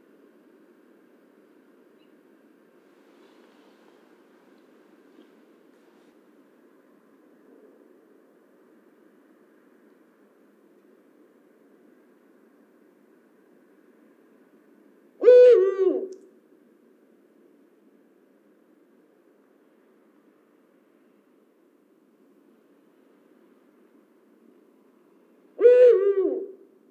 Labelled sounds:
Eurasian Eagle-Owl (Bubo bubo)
- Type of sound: song